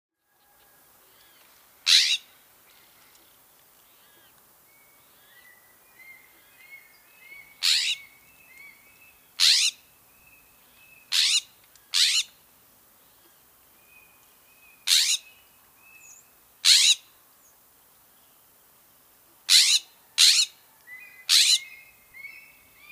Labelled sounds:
California Scrub Jay (Aphelocoma californica)
- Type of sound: call
- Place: Mother Grundy Truck Trail, Jamul, San Diego County, California, United States
- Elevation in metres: 800
- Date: 2020-06-08 09:17